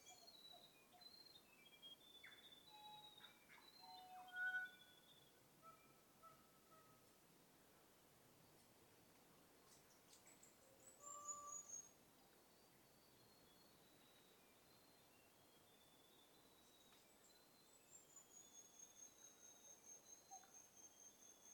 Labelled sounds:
North Island Kokako (Callaeas wilsoni)
- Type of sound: song